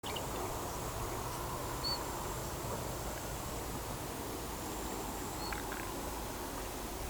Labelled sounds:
Common Chiffchaff (Phylloscopus collybita)
- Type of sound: call
- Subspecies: tristis
- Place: Alat District, Bukhara Province, Uzbekistan
- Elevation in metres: 190
- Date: 2014-05-09 17:30